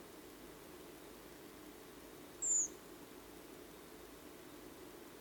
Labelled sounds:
Redwing (Turdus iliacus)
- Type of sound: nocturnal flight call
- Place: Uppsala, Uppsala, Uppsala län, Sweden
- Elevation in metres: 30
- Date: 2022-09-25 02:25
- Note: Nocmig with Teling parabolic and Zoom F2